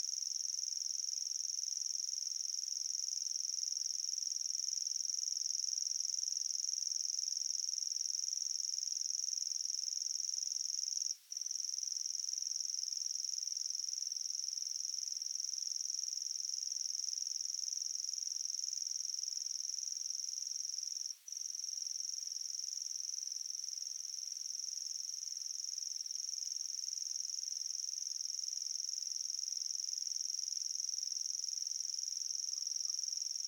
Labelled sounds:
Common Grasshopper Warbler (Locustella naevia)
- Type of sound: song